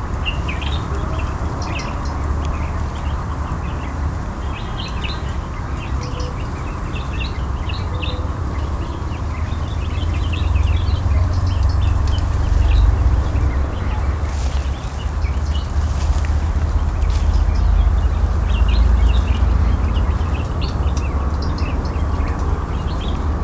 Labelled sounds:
Tickell's Blue Flycatcher (Cyornis tickelliae)
- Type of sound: call